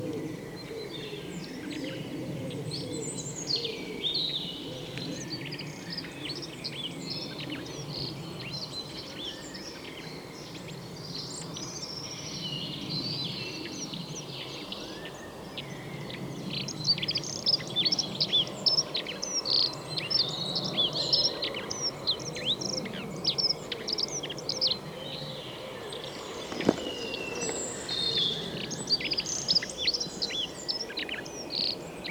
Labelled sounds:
Dunnock (Prunella modularis)
- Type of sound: song, plastic song
- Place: Gambaiseuil, Yvelines, Île-de-France, France
- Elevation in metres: 130
- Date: 2018-03-25 08:30